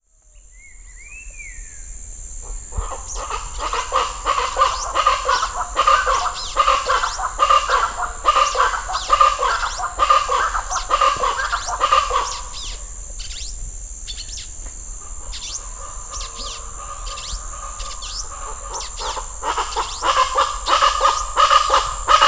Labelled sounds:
Little Chachalaca (Ortalis motmot)
- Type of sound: song
- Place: Ramal Pau de Rosa, Manaus, Amazonas, Brazil
- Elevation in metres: 90
- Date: 2019-04-04 16:25
- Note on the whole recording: Dense bush just by the human settlement. Two birds calling / singing